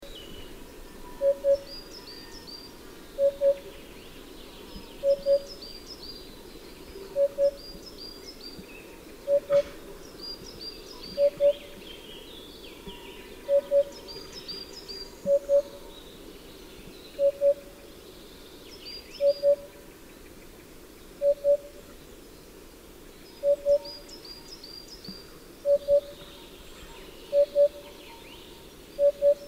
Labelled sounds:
Eurasian Hoopoe (Upupa epops)
- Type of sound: song
- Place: Longobucco, Province of Cosenza, Calabria, Italy
- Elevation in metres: 1200
- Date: 2013-06-25 10:15
- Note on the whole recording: Singing issued in a grove of conifers at the edge of a clearing